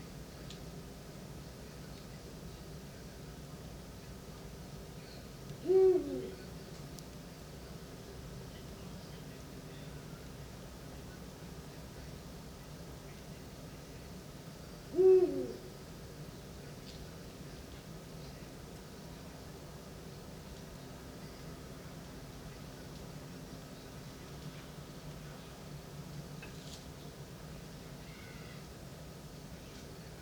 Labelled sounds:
Eurasian Eagle-Owl (Bubo bubo)
- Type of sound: song